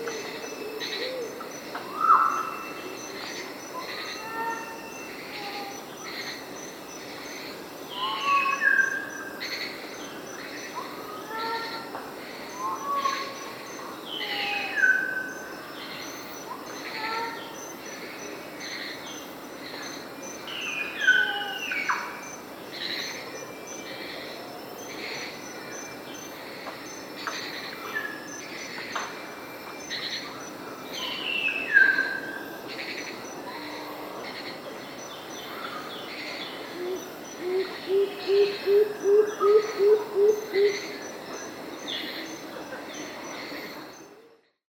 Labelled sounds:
Superb Fruit Dove (Ptilinopus superbus)
- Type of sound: song